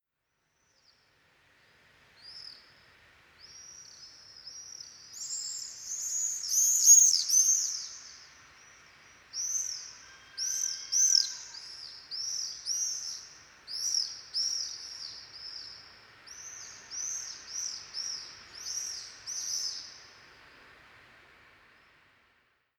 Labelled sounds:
Common Swift (Apus apus)
- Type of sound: call
- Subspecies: apus
- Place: Marseille, Bouches-du-Rhône, Provence-Alpes-Côte d'Azur, France
- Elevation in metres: 40
- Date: 2015-06-02 06:00
- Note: High-pass filter (2500Hz, 6dB)